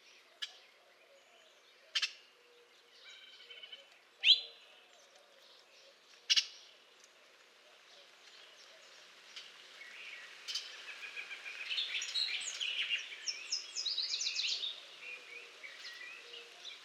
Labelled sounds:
Hooded Oriole (Icterus cucullatus)
- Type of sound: song